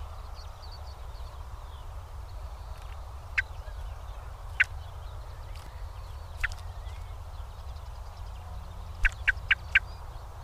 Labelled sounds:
Common Blackbird (Turdus merula)
- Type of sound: call